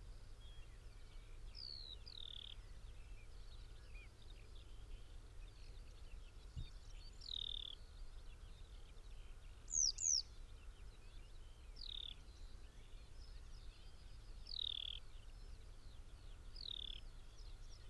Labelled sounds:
Western Yellow Wagtail (Motacilla flava)